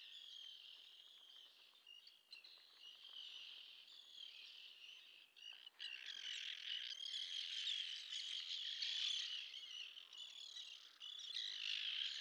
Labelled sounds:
Common Tern (Sterna hirundo)
- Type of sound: call